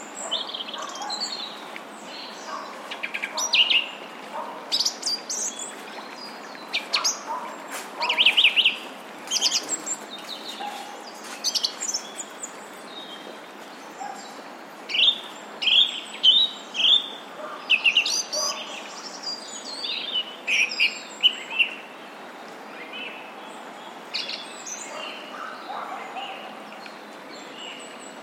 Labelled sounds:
Song Thrush (Turdus philomelos)
- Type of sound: song